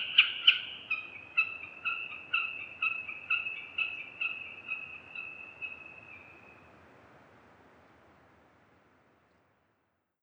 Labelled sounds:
Common Snipe (Gallinago gallinago)